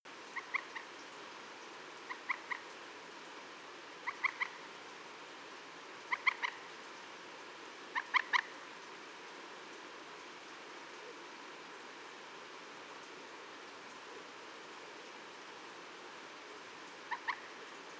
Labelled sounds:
Common Moorhen (Gallinula chloropus)
- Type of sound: nocturnal flight call
- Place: Théville, Manche, Normandie, France
- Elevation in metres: 70
- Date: 2020-04-25 02:30